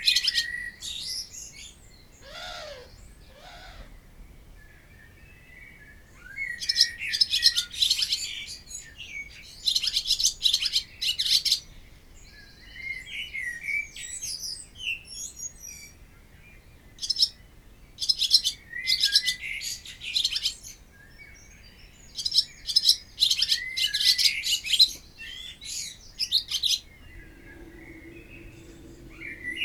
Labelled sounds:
Barn Swallow (Hirundo rustica)
- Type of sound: song